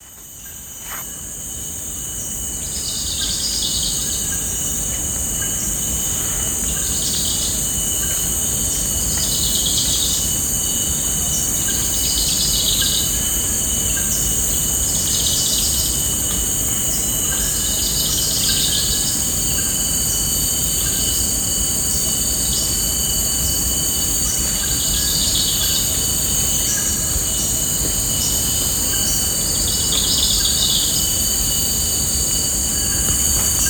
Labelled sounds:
Arctic Warbler (Phylloscopus borealis)
- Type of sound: song
- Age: adult
- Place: Singapore
- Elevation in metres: 50
- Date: 2021-04-26 08:00